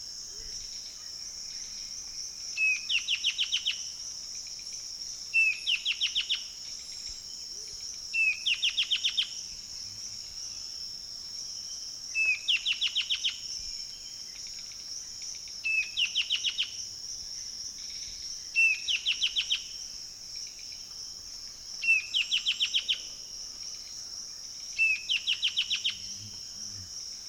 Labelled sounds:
Guianan Warbling Antbird (Hypocnemis cantator)